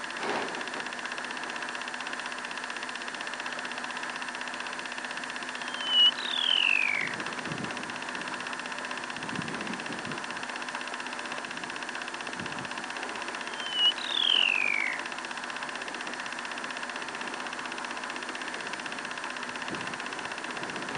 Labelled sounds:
African Rock Pipit (Anthus crenatus)
- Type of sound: song